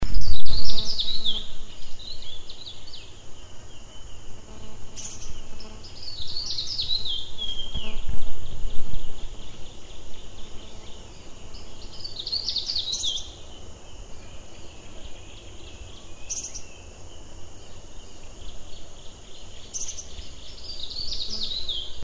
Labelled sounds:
Green Crombec (Sylvietta virens)
- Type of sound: call
- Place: Mabira forest, Uganda
- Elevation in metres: 1200
- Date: 2014-10-01 10:30